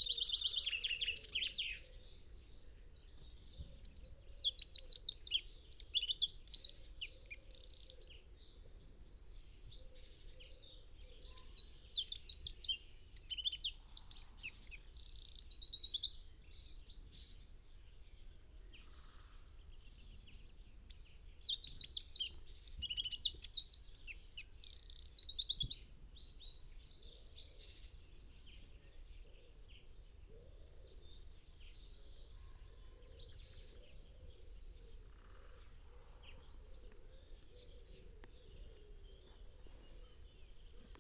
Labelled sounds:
Eurasian Wren (Troglodytes troglodytes)
- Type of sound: song